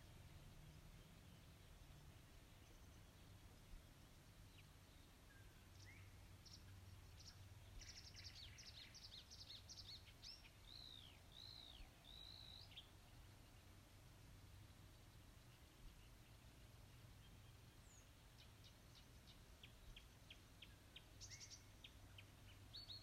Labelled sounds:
Marsh Warbler (Acrocephalus palustris)
- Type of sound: song